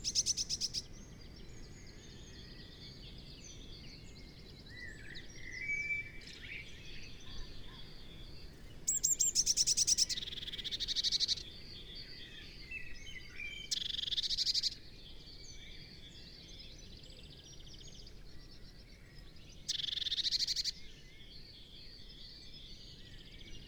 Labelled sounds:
Eurasian Blue Tit (Cyanistes caeruleus)
- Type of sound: song